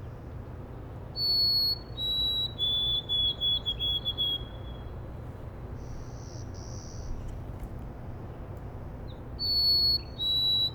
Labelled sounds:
White-throated Sparrow (Zonotrichia albicollis)
- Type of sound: song